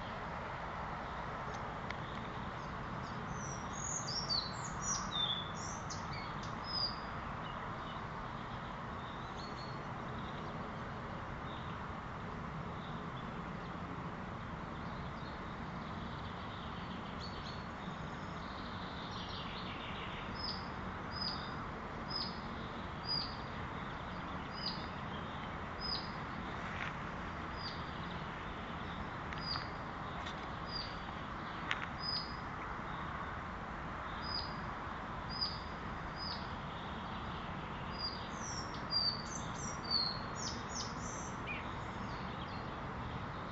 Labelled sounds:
Collared Flycatcher (Ficedula albicollis)